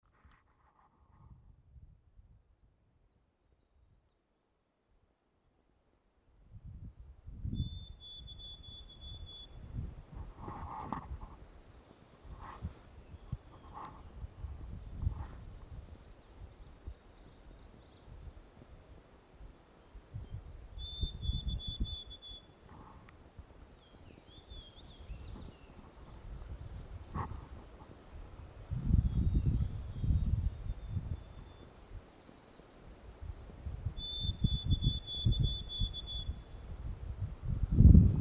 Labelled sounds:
White-throated Sparrow (Zonotrichia albicollis)
- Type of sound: song
- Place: Division No. 3, Subd. D, Division No. 3, Newfoundland and Labrador, Canada
- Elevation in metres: 360
- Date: 2015-06-11 08:55